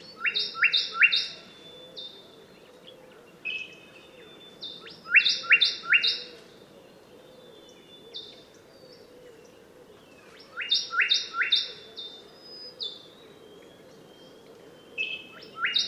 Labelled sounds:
Melanesian Whistler (Pachycephala chlorura)
- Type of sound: song